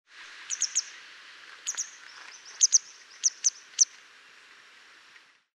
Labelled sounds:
Grey Wagtail (Motacilla cinerea)
- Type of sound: call
- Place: Pattipola area, Sri Lanka
- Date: 2016-03-24 10:30